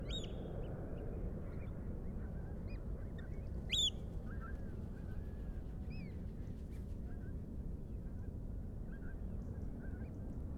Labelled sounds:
Eurasian Oystercatcher (Haematopus ostralegus)
- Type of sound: call, flight call
- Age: adult
- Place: Budle Bay, Northumberland, England, United Kingdom
- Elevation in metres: 0
- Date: 2019-11-06 08:15
- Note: Oystercatcher call ... not filtered ... parabolic ... background noise